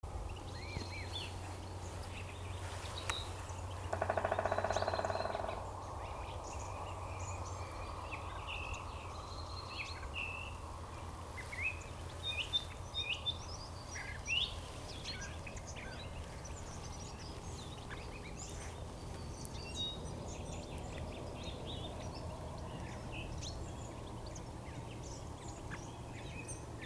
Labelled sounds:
White-backed Woodpecker (Dendrocopos leucotos)
- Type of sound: drumming
- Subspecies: uralensis
- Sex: male
- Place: Sharlyksky District, Orenburgskaya oblast, Russian Federation
- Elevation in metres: 170
- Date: 2014-04-27 06:00